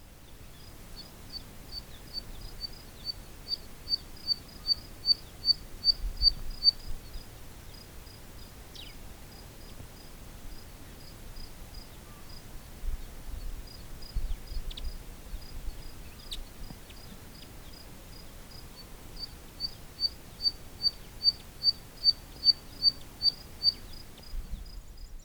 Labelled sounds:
Neddicky (Cisticola fulvicapilla)
- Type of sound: song
- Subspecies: fulvicapilla
- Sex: male
- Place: Gates of Paradise, Malealea, Mafeteng, Lesotho
- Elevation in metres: 2000
- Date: 2014-02-22 11:30